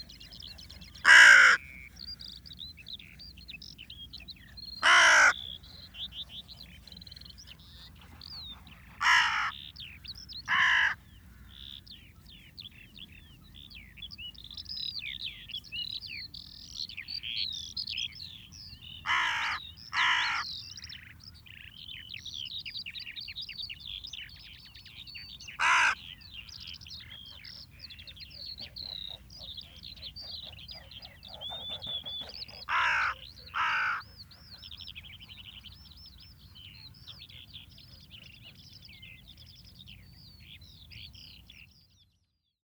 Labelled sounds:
Hooded Crow (Corvus cornix)